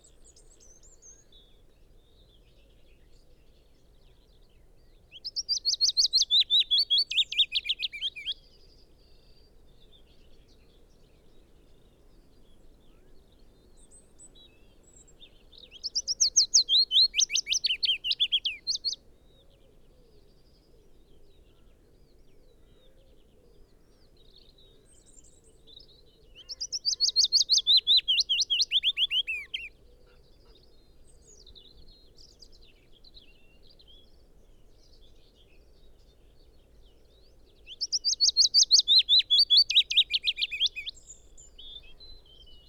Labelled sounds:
Willow Warbler (Phylloscopus trochilus)
- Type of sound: song